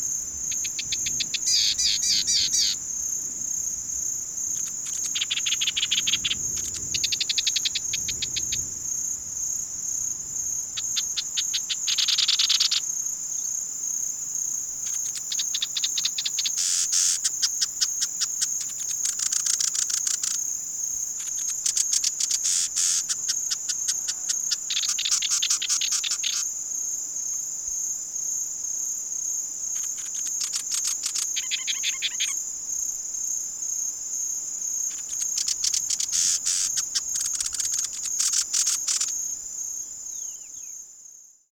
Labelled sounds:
Grass Wren (Cistothorus platensis)
- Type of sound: song